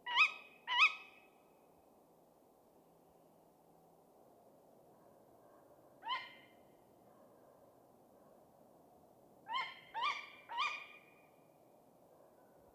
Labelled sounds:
Tawny Owl (Strix aluco)
- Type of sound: call